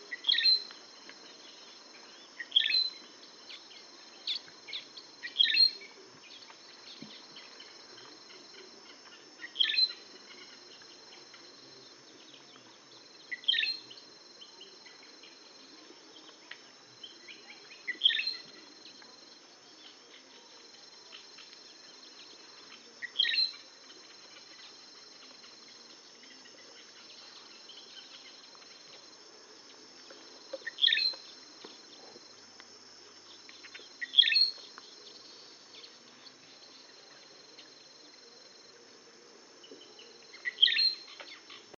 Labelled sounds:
Papyrus Yellow Warbler (Calamonastides gracilirostris)
- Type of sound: song